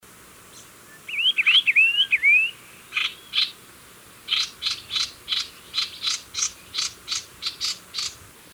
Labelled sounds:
Rufous-browed Peppershrike (Cyclarhis gujanensis)
- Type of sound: alternate song
- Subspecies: virenticeps
- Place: Loja: Papaya, s bank of Río Paquishapa, Ecuador
- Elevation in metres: 1950
- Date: 1992-11-04 07:25